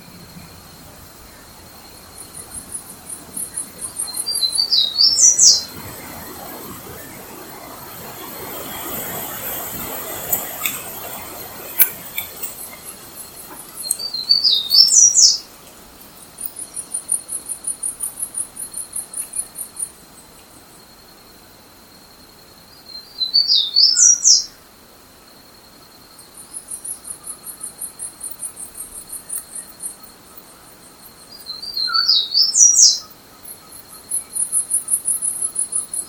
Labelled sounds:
Golden-crowned Warbler (Basileuterus culicivorus)
- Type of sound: song